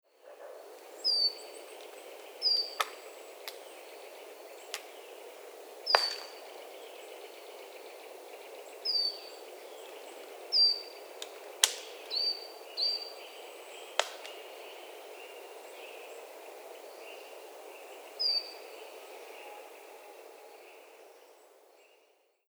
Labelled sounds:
Coal Tit (Periparus ater)
- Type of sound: call
- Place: Naturpark Stromberg-Heuchelberg, Baden-Württemberg, Germany
- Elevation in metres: 460
- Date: 2015-01-19
- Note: Coniferous forest, late morning